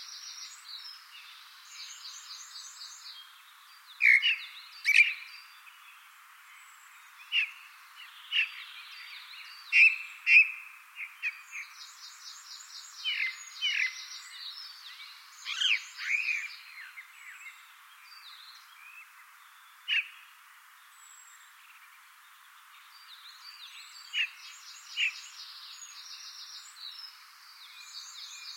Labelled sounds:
Ring Ouzel (Turdus torquatus)
- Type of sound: song